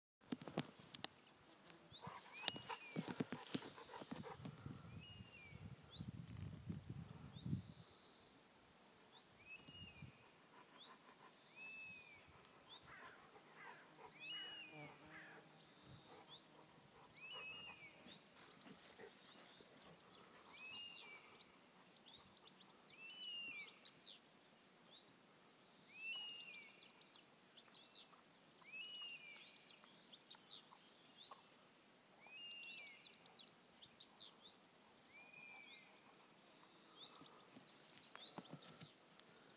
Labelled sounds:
European Honey Buzzard (Pernis apivorus)
- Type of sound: call, flight call
- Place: Marsac, Charente, Aquitaine Limousin Poitou-Charentes, France
- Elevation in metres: 80
- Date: 2016-07-04 18:30
- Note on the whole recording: Several of these birds are nesting / ranging in the forest next to our house. I often see buzzards (slightly different call) circling over the fields nearby. Could this just be adult - juvenile calls near the nest from the buzzards? Or is it another species?? Many thanks, Damiano